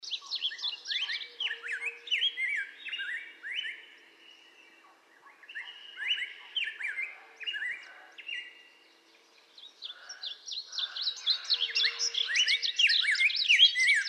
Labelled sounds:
Yellow Grosbeak (Pheucticus chrysopeplus)
- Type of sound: call, song
- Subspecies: dilutus
- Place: Minas Nuevas, Álamos, Sonora, Mexico
- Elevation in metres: 400
- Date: 2018-07-20 05:38
- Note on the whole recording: Arroyo Aguamarina